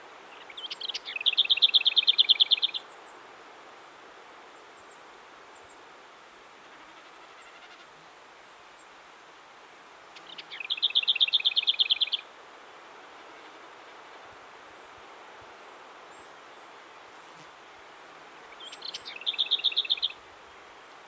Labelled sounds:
Lesser Whitethroat (Curruca curruca)
- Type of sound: song